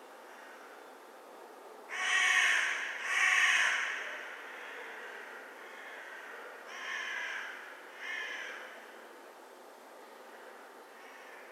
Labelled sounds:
Hooded Crow (Corvus cornix)